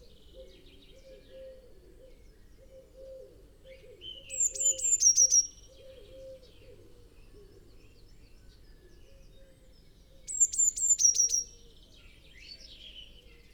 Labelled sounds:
Eurasian Blue Tit (Cyanistes caeruleus)
- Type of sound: song